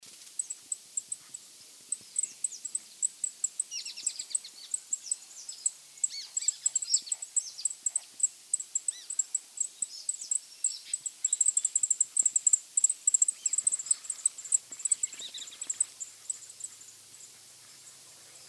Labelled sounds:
Purple Grenadier (Granatina ianthinogaster)
- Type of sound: call, flight call
- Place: near Oloololo Gate, Masai Mara, Narok County, Kenya
- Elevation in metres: 1700
- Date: 2018-11-26 08:07